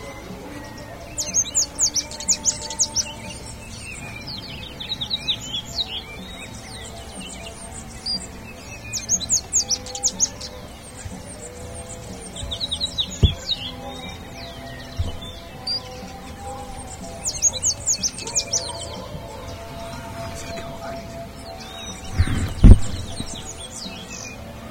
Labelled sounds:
Black-and-white Seedeater (Sporophila luctuosa)
- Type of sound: song